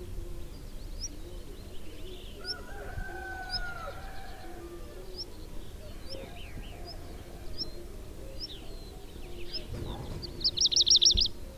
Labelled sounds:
Black Redstart (Phoenicurus ochruros)